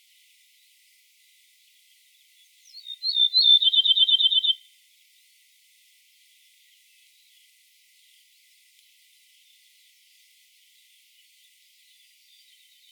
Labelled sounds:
Ortolan Bunting (Emberiza hortulana)
- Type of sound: song